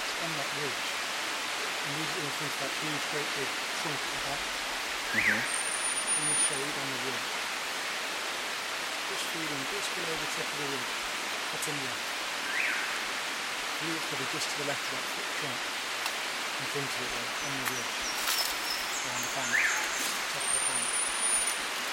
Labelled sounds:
Timor Stubtail (Urosphena subulata)
- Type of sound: song